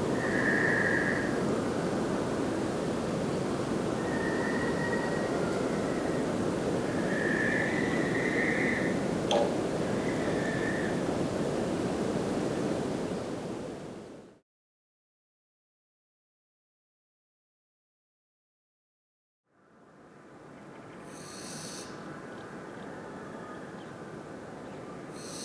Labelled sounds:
Western Barn Owl (Tyto alba)